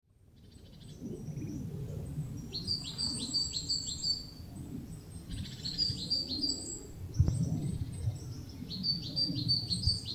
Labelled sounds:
Great Tit (Parus major)
- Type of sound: call, song
- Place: Capodimonte, Province of Viterbo, Lazio, Italy
- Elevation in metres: 300
- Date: 2022-12-29 10:00